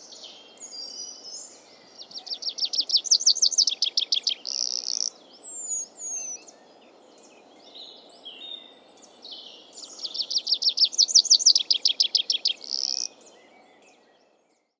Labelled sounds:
Tree Pipit (Anthus trivialis)